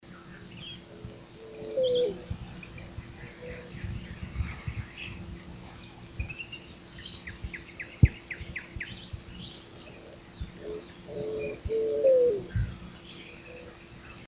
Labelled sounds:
West Peruvian Dove (Zenaida meloda)
- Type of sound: call
- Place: Refugio de Vida Silvestre Laquipampa, Peru
- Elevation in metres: 300
- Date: 2008-07-12 8:00